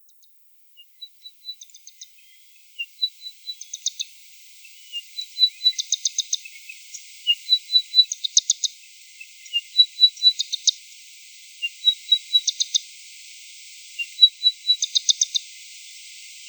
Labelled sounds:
Cloud Cisticola (Cisticola textrix)
- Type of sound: song
- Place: Klerksdorp, Southern DC, North West, South Africa
- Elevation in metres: 1500
- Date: 2019-01-16 07:30
- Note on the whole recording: Display call above grasslands by male